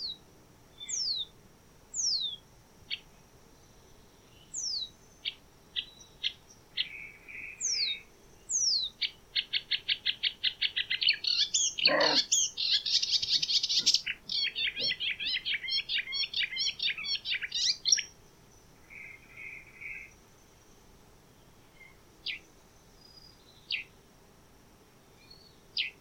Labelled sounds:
Marsh Warbler (Acrocephalus palustris)
- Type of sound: song